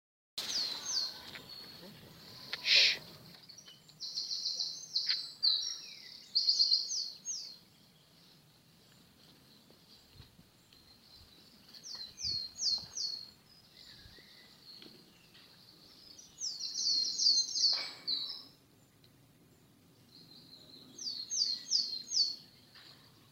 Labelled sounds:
Willow Tit (Poecile montanus)
- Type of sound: call
- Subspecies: kleinschmidti
- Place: Stafford District (near Barlaston), Staffordshire, England, United Kingdom
- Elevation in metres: 140
- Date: 2015-06-14 11:30